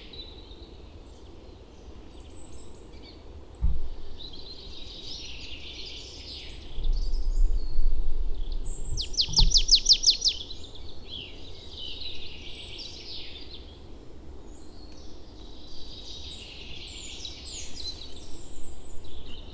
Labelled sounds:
Marsh Tit (Poecile palustris)
- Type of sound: song